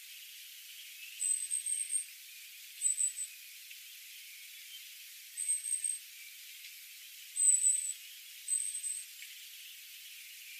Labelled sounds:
Common Firecrest (Regulus ignicapilla)